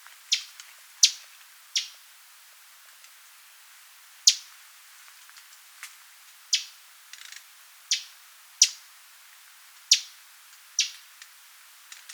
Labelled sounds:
Evergreen Forest Warbler (Bradypterus lopezi)
- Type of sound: call
- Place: Dibililo camp, daily trips from camp, Mafwemiro forest, Mpwapwa, Dodoma Region, Tanzania
- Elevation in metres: 2100
- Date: 2019-06-08 08:36